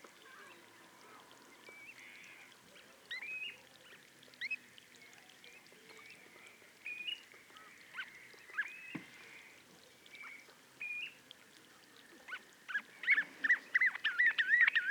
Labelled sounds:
Common Ringed Plover (Charadrius hiaticula)